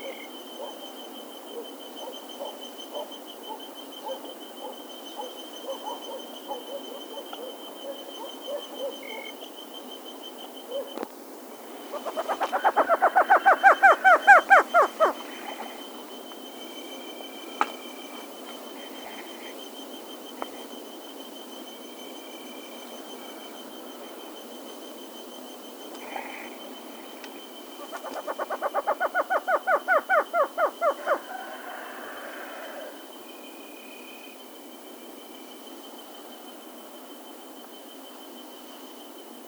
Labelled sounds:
Koepcke's Screech Owl (Megascops koepckeae)
- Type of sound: song